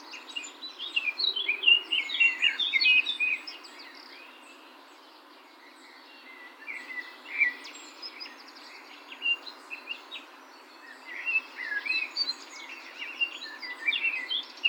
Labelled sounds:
Common Blackbird (Turdus merula)